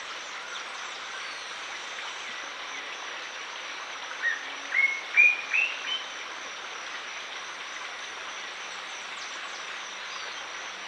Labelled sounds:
Black Antbird (Cercomacroides serva)
- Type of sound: duet, song
- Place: Mapiri (near Achipiri), Larceja, Departamento de La Paz, Bolivia
- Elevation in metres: 1000
- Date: 2021-12-01 09:50